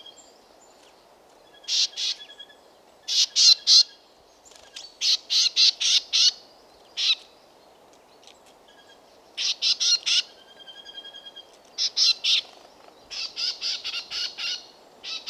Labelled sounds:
Krüper's Nuthatch (Sitta krueperi)
- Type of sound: call